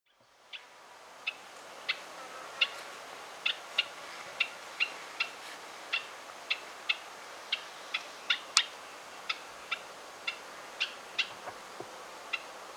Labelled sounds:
Radde's Warbler (Phylloscopus schwarzi)
- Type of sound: call
- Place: Mae Phoe Bird Trail, Doi Angkhang, Chiang Mai Province, Thailand
- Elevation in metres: 1500
- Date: 2016-12-25 10:03
- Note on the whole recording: Curious little thing popped up from the understorey and briefly took note of my presence before dropping back down. I had not previously encountered this squeaky 'pwit' call and thus had a bit of a challenge identifying it